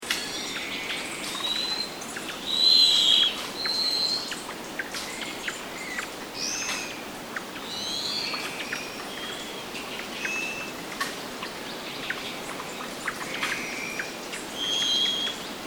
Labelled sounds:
Varied Thrush (Ixoreus naevius)
- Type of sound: call, song
- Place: South of Canyon, Contra Costa, California, United States
- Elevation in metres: 220
- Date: 2013-02-16 08:19
- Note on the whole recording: An unknown number of Varied Thrush calling and singing from deep within a California bay laurel grove on the west side of Upper San Leandro Reservoir, near Pinehurst Road